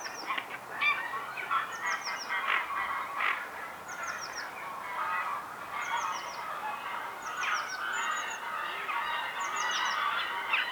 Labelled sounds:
Tufted Duck (Aythya fuligula)
- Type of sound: call